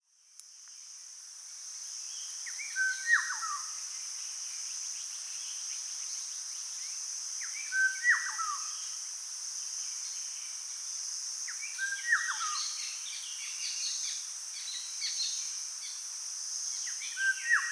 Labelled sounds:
Slender-billed Oriole (Oriolus tenuirostris)
- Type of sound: song
- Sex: female
- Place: Chiang Dao Wildlife Sanctuary, Den Ya Khat substation, Chiang Dao District, Chiang Mai, Thailand
- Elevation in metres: 1100
- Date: 2022-04-12 10:00